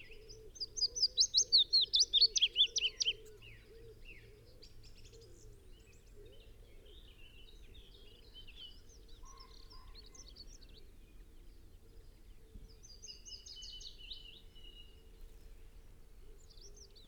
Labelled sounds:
Willow Warbler (Phylloscopus trochilus)